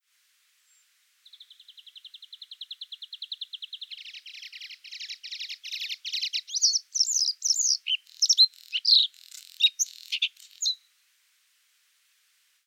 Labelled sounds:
Bluethroat (Luscinia svecica)
- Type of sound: song
- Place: Gießen (near Hungen), Gießen, Hessen, Germany
- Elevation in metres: 130
- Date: 2019-04-07 02:30